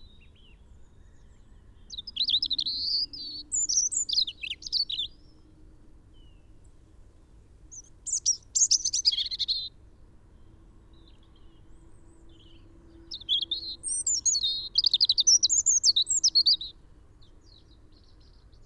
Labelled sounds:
European Robin (Erithacus rubecula)
- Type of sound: song